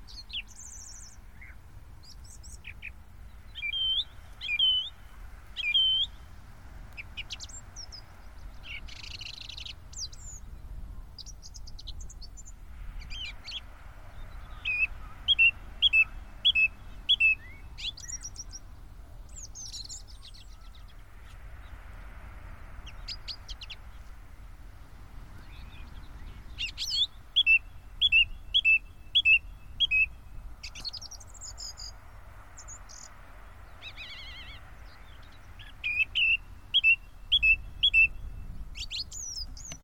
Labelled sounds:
Song Thrush (Turdus philomelos)
- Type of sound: song